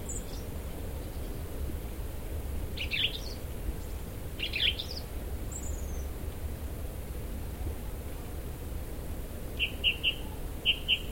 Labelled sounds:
Song Thrush (Turdus philomelos)
- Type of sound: song